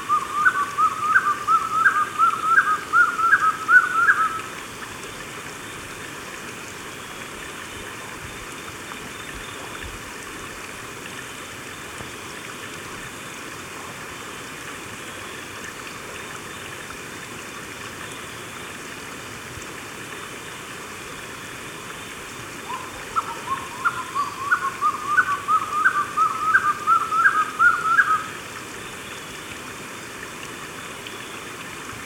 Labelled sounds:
Lyre-tailed Nightjar (Uropsalis lyra)
- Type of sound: song